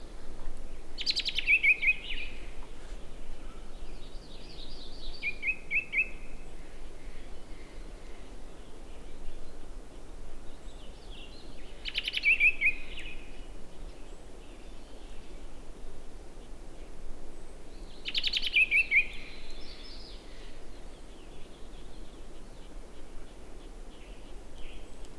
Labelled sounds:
American Robin (Turdus migratorius)
- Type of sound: call
- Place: Haskell Peak Road, Tahoe National Forest (near Calpine), Sierra, California, United States
- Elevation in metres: 2100
- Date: 2012-06-22 06:30
- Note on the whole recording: Very peculiar whinny call that ends in a flourish of sweet sung notes. Habitat is montane Jeffrey pine forest interspersed with meadows and clearcuts